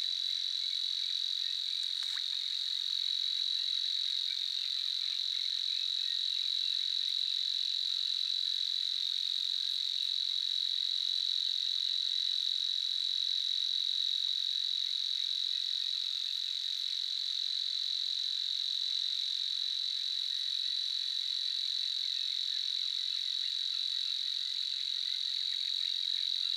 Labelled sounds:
Savi's Warbler (Locustella luscinioides)
- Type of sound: song